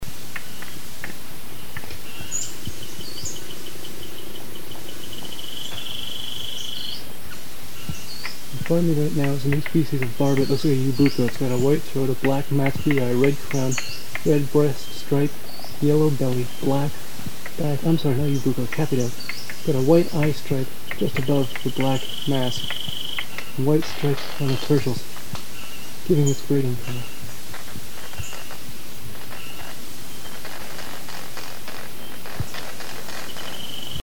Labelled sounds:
Scarlet-banded Barbet (Capito wallacei)
- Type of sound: call, song
- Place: Cerro de Cinco Puntos, Loreto dept., Peru
- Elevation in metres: 1400
- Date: 1996-07-15 11:30
- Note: Natural calls between pair in short-stature cloud forest. This was the 'moment of discovery' (notice my fumble on the genus initially... just saved before finishing the announcement)